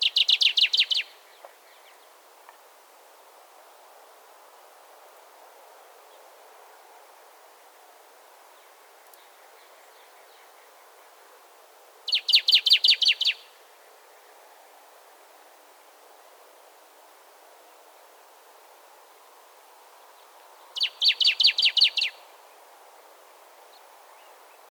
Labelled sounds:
Canyon Towhee (Melozone fusca)
- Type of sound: song